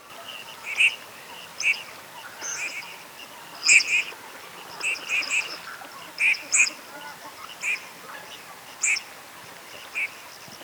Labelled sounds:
Red-crested Pochard (Netta rufina)
- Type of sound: song
- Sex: male
- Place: Arrondissement de Nîmes (near Vauvert), Gard, Occitanie, France
- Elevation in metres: 0
- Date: 2017-02-25 19:00